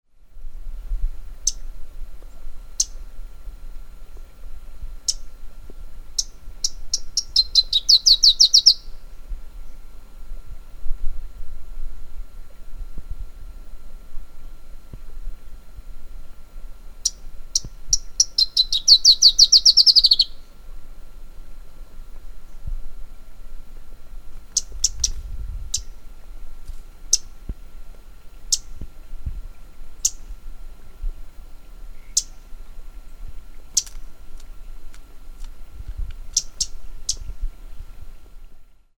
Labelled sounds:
Black-crested Warbler (Myiothlypis nigrocristata)
- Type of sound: call, song
- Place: Cerro Chinguela, Piura-Cajamarca border, Peru
- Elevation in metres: 2850
- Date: 2010-12-28 10:00